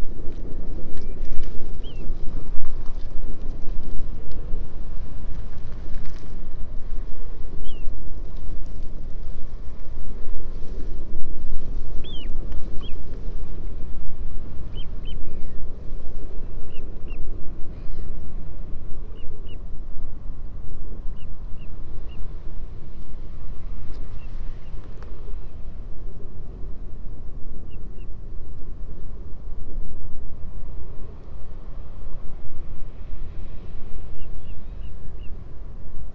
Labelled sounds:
Little Ringed Plover (Charadrius dubius)
- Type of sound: call